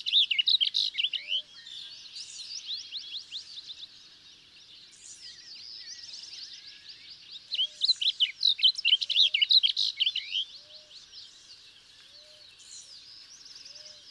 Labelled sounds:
Blue Grosbeak (Passerina caerulea)
- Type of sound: song